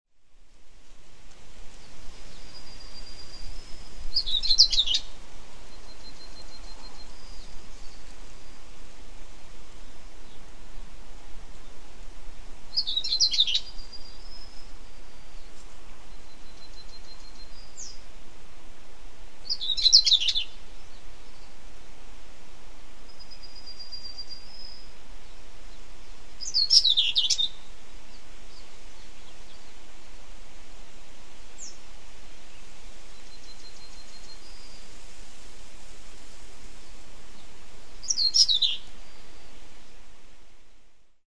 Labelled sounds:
Common Whitethroat (Curruca communis)
- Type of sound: song
- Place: Ostrówek, Podlaskie Voivodeship, Poland
- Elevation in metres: 170
- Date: 2020-07-12 09:00
- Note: habitat: Shrubs in rural area. Recorded with Wildlife Acoustics SM4